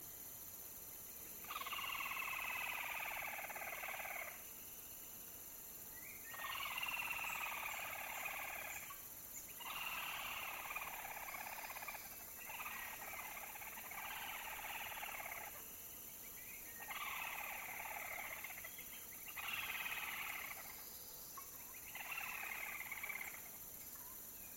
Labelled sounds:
Ruddy Crake (Laterallus ruber)
- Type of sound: song
- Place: Blue Hole National Park, Cayo District, Belize
- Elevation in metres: 300
- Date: 2010-08-09
- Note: two individuals 'singing' simultaneously